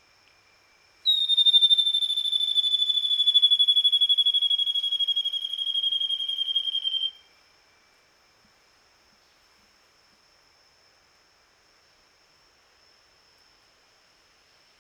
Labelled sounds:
Wing-banded Wren (Microcerculus bambla)
- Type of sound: song